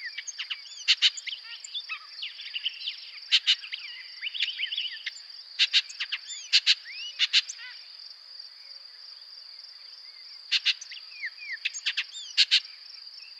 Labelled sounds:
Bullock's Oriole (Icterus bullockii)